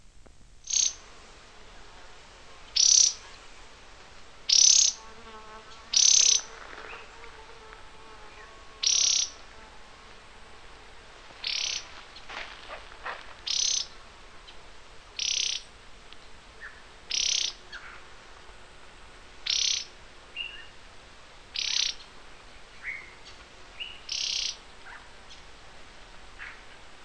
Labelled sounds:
Banded Wren (Thryophilus pleurostictus)
- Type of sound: call
- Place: Canyon del Sumidero, Chiapas, Mexico
- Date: 1998-11-25 07:00
- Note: ID certainty 90%. (Archiv. tape 71 side A track 22 seq. A)